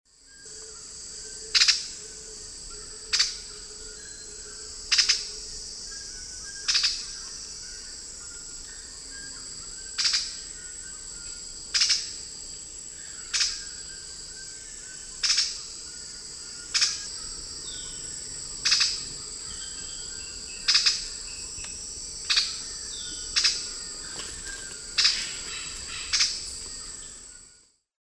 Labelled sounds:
Cinnamon-rumped Foliage-gleaner (Philydor pyrrhodes)
- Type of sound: call
- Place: Orellana: 'Yuturi Lodge', s-bank Río Napo, Ecuador
- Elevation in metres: 220